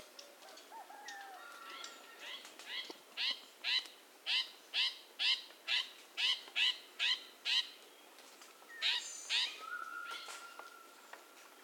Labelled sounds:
Audubon's Oriole (Icterus graduacauda)
- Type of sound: call
- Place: near Las Abritas, San Luis Potosi, Mexico
- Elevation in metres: 2000
- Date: 2005-12-31 09:00